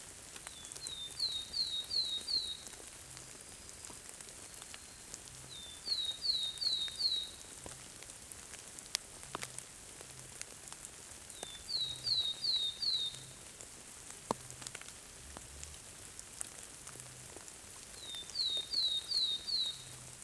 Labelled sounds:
Willow Tit (Poecile montanus)
- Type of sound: call, song
- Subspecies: baicalensis
- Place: Kabansky District, Buryatiya Republits, Russian Federation
- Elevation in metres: 460
- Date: 2019-06-21 05:00